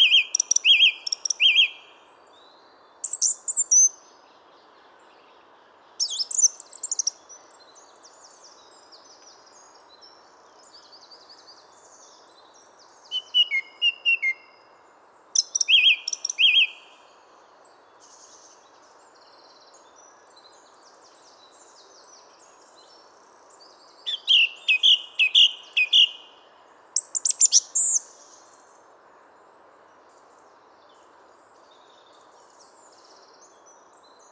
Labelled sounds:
Song Thrush (Turdus philomelos)
- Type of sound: song